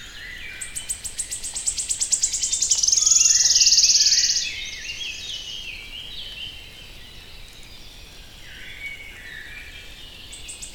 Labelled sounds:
Wood Warbler (Phylloscopus sibilatrix)
- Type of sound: song